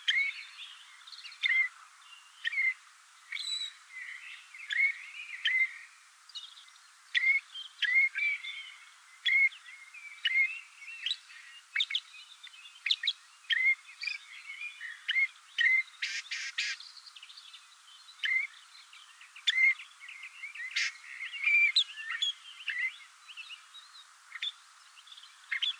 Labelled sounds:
Great Grey Shrike (Lanius excubitor)